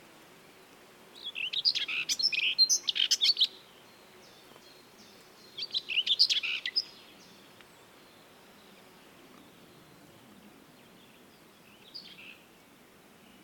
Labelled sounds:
Common Whitethroat (Curruca communis)
- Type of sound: song
- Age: adult
- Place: Gmina Rydzyna (near Kłoda), leszczyński, Greater Poland Voivodeship, Poland
- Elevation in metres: 90
- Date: 2022-06-12 18:23
- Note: Small mixed afforestation in farmland. Bird singing from dense willow shrub. Recorder Zoom H5+Sennheiser MKE 600. No edit